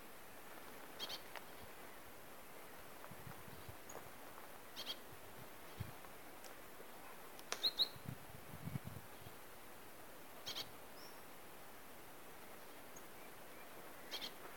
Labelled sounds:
Yellow-throated Euphonia (Euphonia hirundinacea)
- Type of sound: call